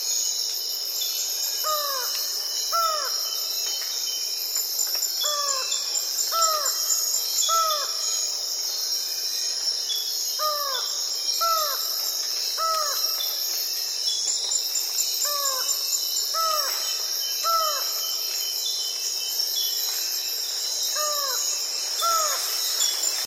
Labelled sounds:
Lined Forest Falcon (Micrastur gilvicollis)
- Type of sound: song